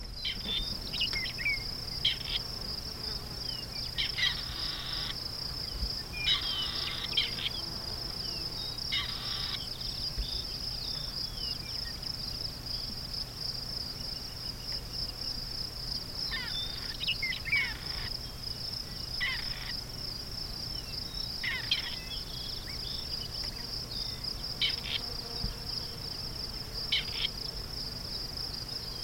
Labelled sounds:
Grey Partridge (Perdix perdix)
- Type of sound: call
- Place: Kevin Rim, Toole County, Montana, United States
- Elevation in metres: 1200
- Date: 2015-06-06 06:13